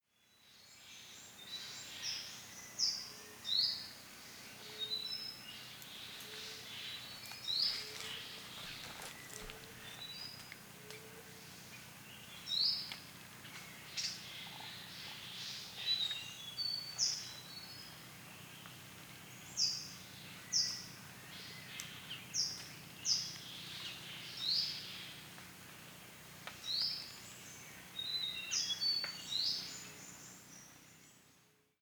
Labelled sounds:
Olive-backed Sunbird (Cinnyris jugularis)
- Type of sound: song
- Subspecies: flammaxillaris
- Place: Khlong Mon Substation, Khlong Saeng Wildlife Sanctuary, Suratthani Province, Thailand
- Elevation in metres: 100
- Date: 2016-03-11 07:45